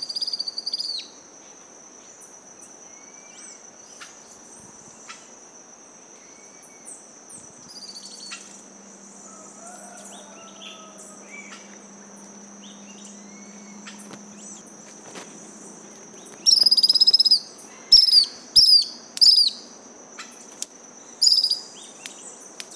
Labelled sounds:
Lemon-browed Flycatcher (Conopias cinchoneti)
- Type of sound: song